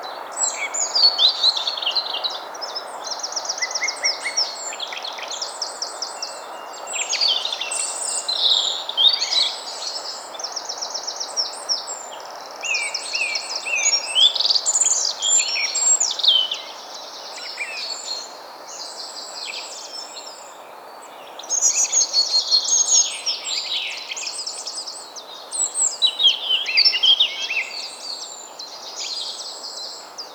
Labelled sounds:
European Robin (Erithacus rubecula)
- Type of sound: song